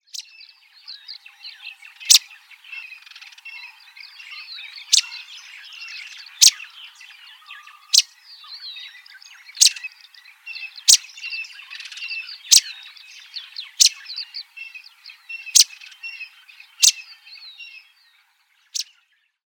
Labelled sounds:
African Pipit (Anthus cinnamomeus)
- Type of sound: call
- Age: adult
- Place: City of Matlosana, Southern DC, North West, South Africa
- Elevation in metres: 1400
- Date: 2020-11-07 05:30
- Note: Bird sat on fence directly alongside bakkie making this chirp call. Very early morning